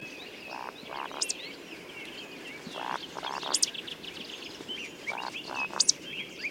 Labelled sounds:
Eurasian Woodcock (Scolopax rusticola)
- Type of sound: song
- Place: Sainte-Croix, Jura-Nord vaudois, Vaud, Switzerland
- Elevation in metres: 1200
- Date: 2007-04-06